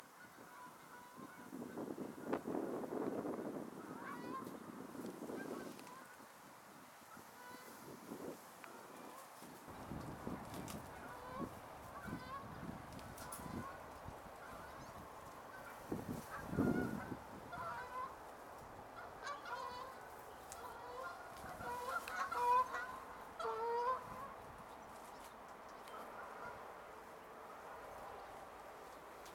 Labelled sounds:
Canada Goose (Branta canadensis)
- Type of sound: flight call
- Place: Beddington Farm, London, United Kingdom
- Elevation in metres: 30
- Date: 2020-11-21 10:13
- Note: Slightly modified with High Pass Filter and amplified. Recorded using Tascam DR-05x recorder. Flight calls of a group of birds flying over a lake/wetland area, early winter